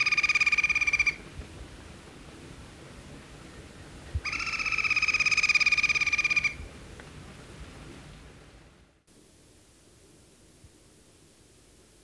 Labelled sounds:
Andean Flicker (Colaptes rupicola)